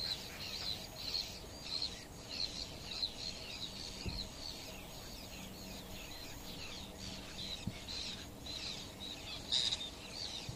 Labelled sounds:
Whiskered Tern (Chlidonias hybrida)